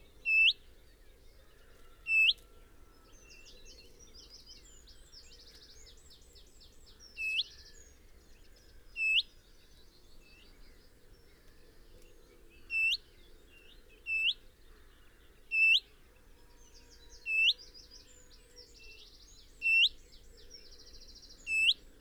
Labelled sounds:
Willow Warbler (Phylloscopus trochilus)
- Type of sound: call